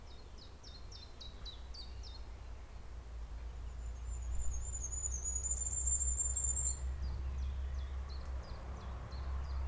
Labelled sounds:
Common Firecrest (Regulus ignicapilla)
- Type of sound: song
- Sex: male
- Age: adult
- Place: Great Britain (near Southill), Central Bedfordshire, England, United Kingdom
- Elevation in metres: 40
- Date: 2020-04-23 15:00